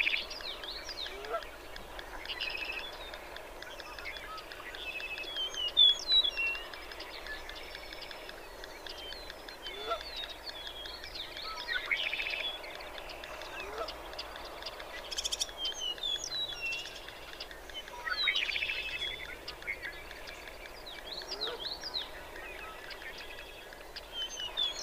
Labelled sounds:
Yellow Rail (Coturnicops noveboracensis)
- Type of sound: song